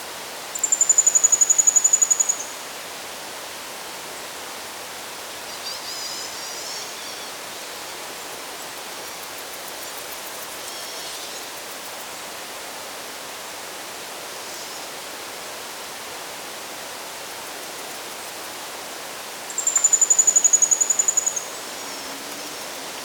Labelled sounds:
Eurasian Wryneck (Jynx torquilla)
- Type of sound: begging call
- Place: Gmina Turawa (near Zawada), woj.opolskie, Poland
- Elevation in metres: 180
- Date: 2023-08-05 14:58